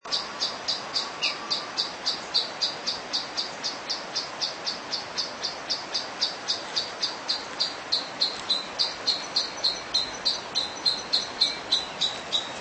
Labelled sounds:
Plain-winged Woodcreeper (Dendrocincla turdina)
- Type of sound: song
- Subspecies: turdina
- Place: Santa Leopoldina, ES, Brazil
- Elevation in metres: 300
- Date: 2007-04-15 08:45